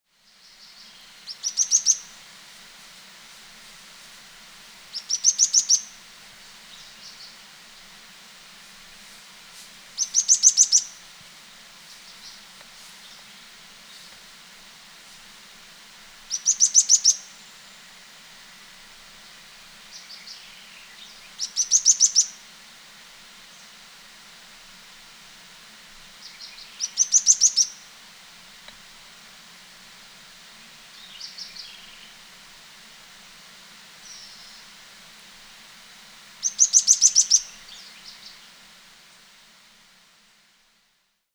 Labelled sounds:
Streaked Xenops (Xenops rutilans)
- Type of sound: canto
- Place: Mata dos Caetés, Vargem Alta-ES, Espírito Santo, Brazil
- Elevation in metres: 940
- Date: 2017-07-13 07:10